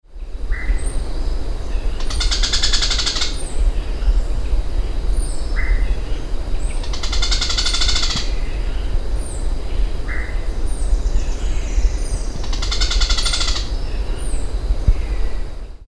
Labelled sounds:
Buff-browed Foliage-gleaner (Syndactyla rufosuperciliata)
- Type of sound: call?
- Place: Cadena, Quince Mil, Cusco, Peru
- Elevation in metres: 1500
- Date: 2008-05-07 08:40